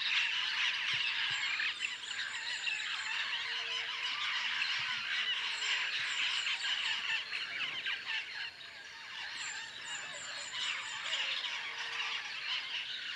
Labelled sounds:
White-fronted Amazon (Amazona albifrons)
- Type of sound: call